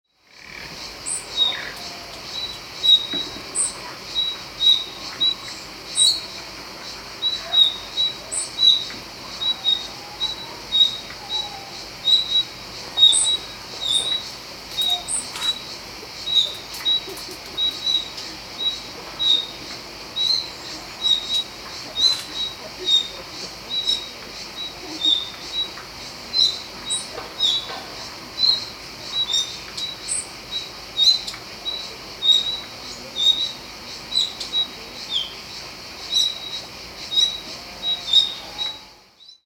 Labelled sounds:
Common Nightingale (Luscinia megarhynchos)
- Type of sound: call
- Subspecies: megarhynchos
- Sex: female, male
- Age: adult
- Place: Pag (near Novalja), Općina Novalja, Ličko-senjska županija, Croatia
- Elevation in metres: 10
- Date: 2021-08-14 21:00